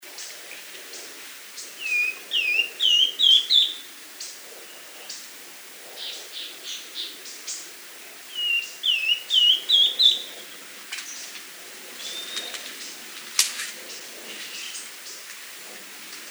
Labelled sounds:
Rufous Gnateater (Conopophaga lineata)
- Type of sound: song
- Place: Itatiaia National Park. Rio Maromba trail, Brazil
- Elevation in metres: 1210
- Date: 1998-06-28 08:58
- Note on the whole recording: Montane forest. This is the slow song heard in the northeast of the range of this subspecies